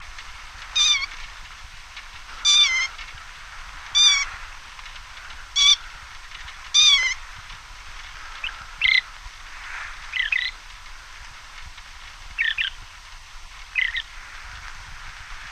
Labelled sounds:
Loggerhead Shrike (Lanius ludovicianus)
- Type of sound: call, song
- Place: Madera Canyon area, AZ, United States
- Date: 2007-02-16 06:40
- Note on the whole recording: ID certainty 100%. (Archiv. tape 500 side A track 155 seq. A)